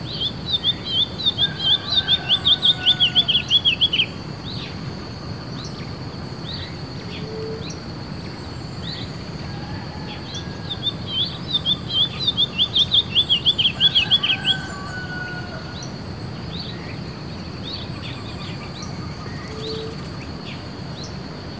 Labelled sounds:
Olive-crowned Yellowthroat (Geothlypis semiflava)
- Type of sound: song